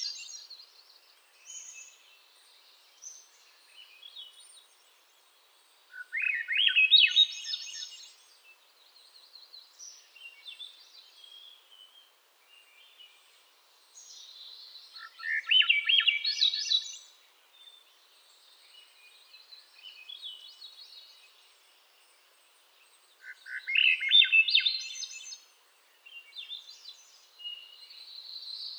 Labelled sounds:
Swainson's Thrush (Catharus ustulatus)
- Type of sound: song